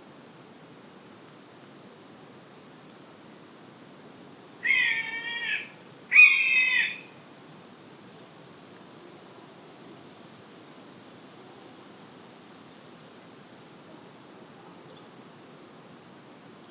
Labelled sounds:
Common Buzzard (Buteo buteo)
- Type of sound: begging call